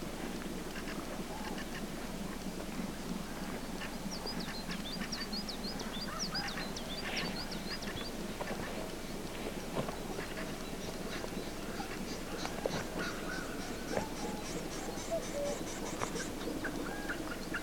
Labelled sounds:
Common Snipe (Gallinago gallinago)